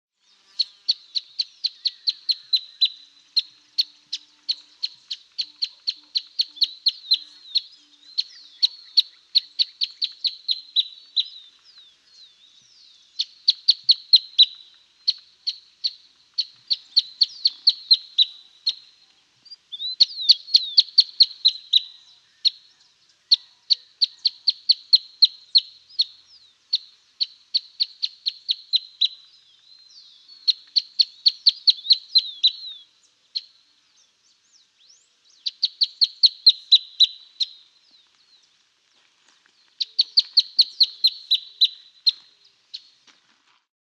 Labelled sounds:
Chaco Earthcreeper (Tarphonomus certhioides)
- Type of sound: song
- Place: Taco Pozo, Chaco, Argentina
- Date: 2013-10-22 08:00